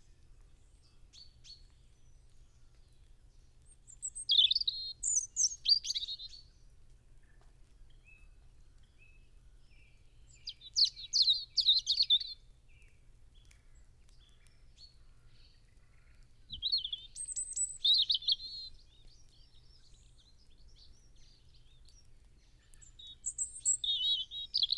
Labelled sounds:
European Robin (Erithacus rubecula)
- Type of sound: song